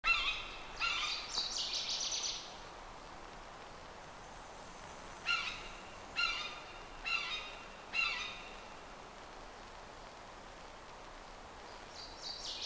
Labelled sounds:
Red-shouldered Hawk (Buteo lineatus)
- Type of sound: call
- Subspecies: lineatus
- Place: Boston Hollow Road, Ashford, Windham County, Connecticut, United States
- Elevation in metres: 220
- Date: 2017-04-29 10:00
- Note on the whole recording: Pair of birds calling while circling and flying away